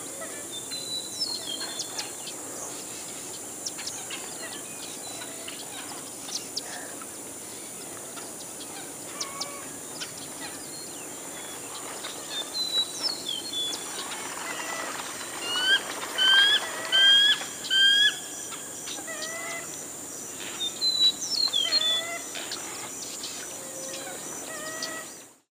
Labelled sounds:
Bald Eagle (Haliaeetus leucocephalus)
- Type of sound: call